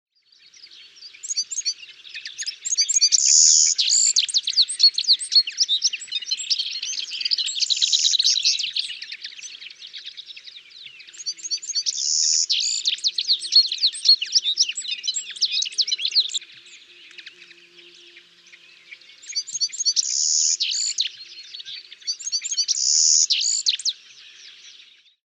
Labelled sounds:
Citril Finch (Carduelis citrinella)
- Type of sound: song
- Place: Le Dévoluy, Hautes-Alpes, Provence-Alpes-Côte d'Azur, France
- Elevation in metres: 1000
- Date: 2011-05-17